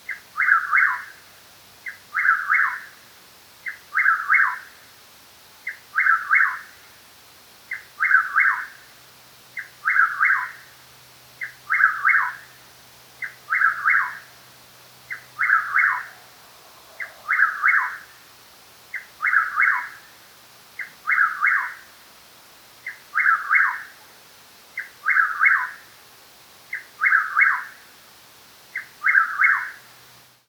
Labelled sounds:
Chuck-will's-widow (Antrostomus carolinensis)
- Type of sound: song